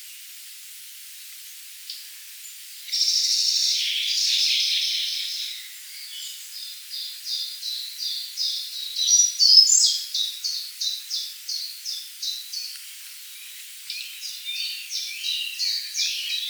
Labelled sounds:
Collared Flycatcher (Ficedula albicollis)